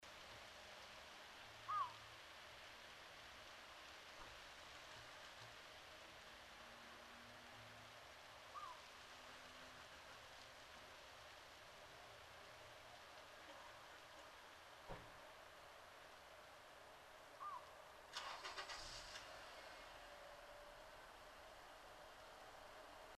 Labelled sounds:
Eurasian Bittern (Botaurus stellaris)
- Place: Warszawa, Wisła przy ul. Odkryta, Poland
- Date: 2012-06-22 23:09